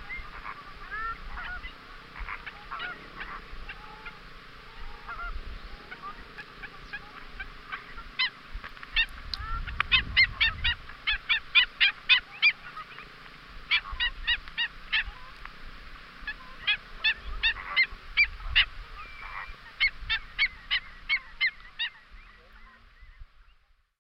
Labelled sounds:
Black-winged Stilt (Himantopus himantopus)
- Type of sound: call